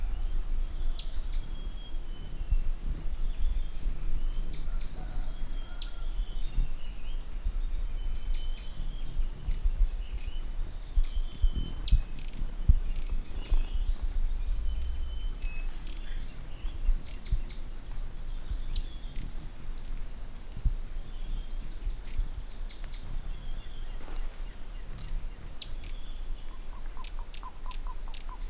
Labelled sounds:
Flavescent Flycatcher (Myiophobus flavicans)
- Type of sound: song
- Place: Reserva Geobotánico Pululahua, Pichincha, Ecuador
- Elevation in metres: 2300
- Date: 2022-12-05 06:36